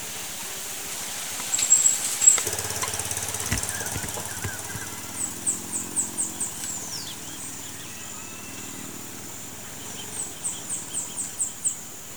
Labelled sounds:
Bananaquit (Coereba flaveola)
- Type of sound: song